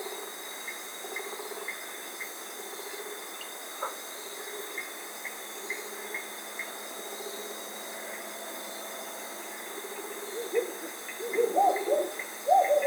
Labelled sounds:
African Wood Owl (Strix woodfordii)